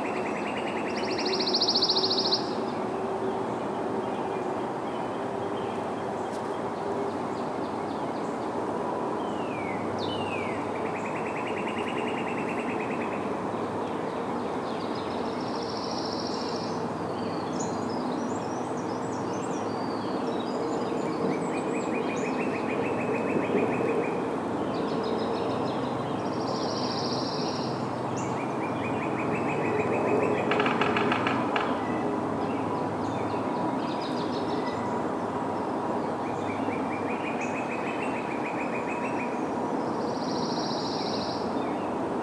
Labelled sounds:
Pine Warbler (Setophaga pinus)
- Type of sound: song